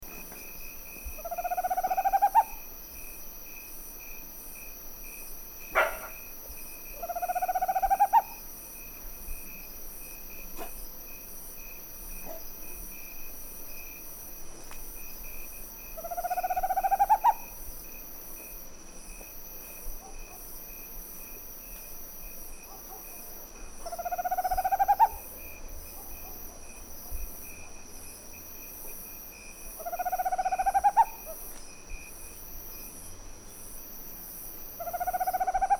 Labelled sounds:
Tropical Screech Owl (Megascops choliba)
- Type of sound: song
- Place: Brotas, São Paulo, Brazil
- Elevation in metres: 650
- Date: 2016-03-02 19:00